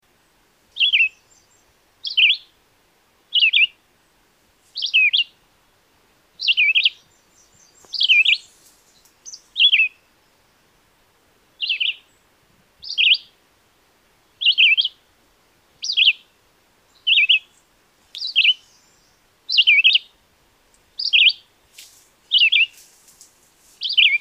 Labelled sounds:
Philadelphia Vireo (Vireo philadelphicus)
- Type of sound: song
- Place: Scott Bog Road, Coos Co., New Hampshire, United States
- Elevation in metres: 500
- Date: 2010-06-09 11:20